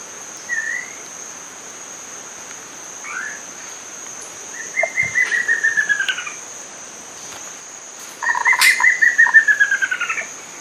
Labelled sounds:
Plain Antvireo (Dysithamnus mentalis)
- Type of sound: call, song
- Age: adult
- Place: Silvânia, Goiás, Floresta Nacional de Silvânia., Brazil
- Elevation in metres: 950
- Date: 2022-03-11 11:14